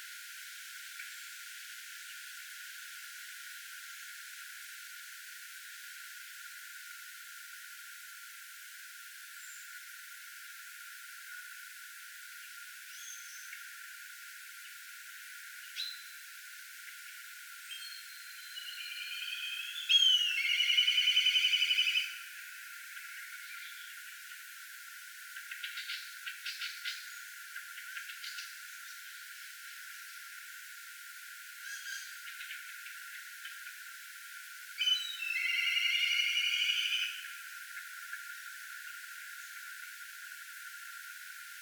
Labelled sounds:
Black Kite (Milvus migrans)
- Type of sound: call